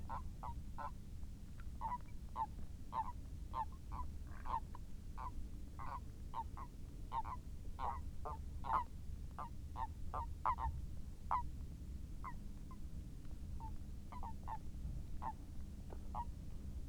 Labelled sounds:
Common Toad (Bufo bufo)
- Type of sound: advertisement call